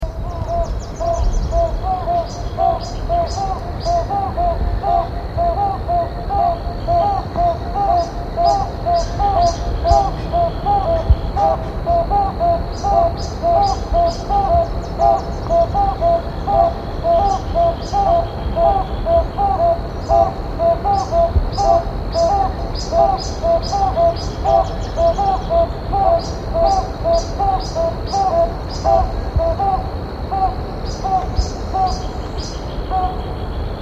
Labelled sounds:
Toucan Barbet (Semnornis ramphastinus)
- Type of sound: song
- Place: Mindo area, Ecuador
- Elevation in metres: 1800
- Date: 1999-10-05 09:00